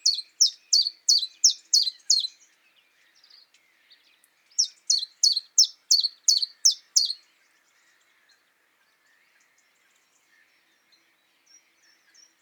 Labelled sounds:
Common Chiffchaff (Phylloscopus collybita)
- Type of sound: song